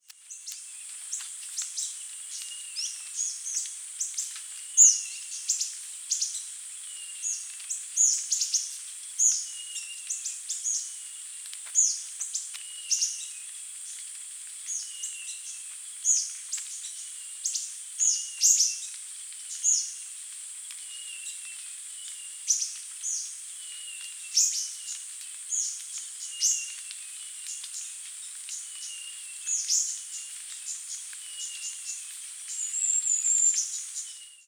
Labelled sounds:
Sumatran Bulbul (Ixos sumatranus)
- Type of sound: call
- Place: Sumatra, Kabupaten Dairi, Sumatera Utara, Indonesia
- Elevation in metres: 1600
- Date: 2019-09-14 11:00